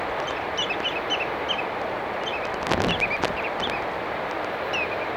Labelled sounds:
Common Redshank (Tringa totanus)
- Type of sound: nocturnal flight call, short calls
- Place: Île-de-Sein, Finistère, Bretagne, France
- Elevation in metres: 0
- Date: 2020-09-04 01:00